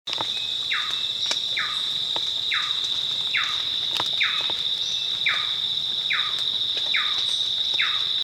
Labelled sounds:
Rosy Thrush-tanager (Rhodinocichla rosea)
- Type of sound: song
- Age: adult
- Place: La Vega, Cundinamarca, Colombia
- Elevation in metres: 1300
- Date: 2022-11-14 09:00